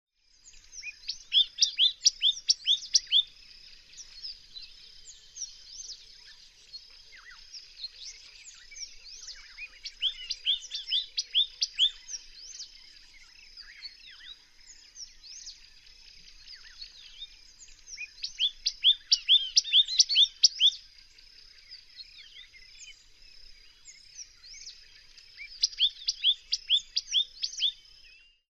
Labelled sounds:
Red-faced Cisticola (Cisticola erythrops)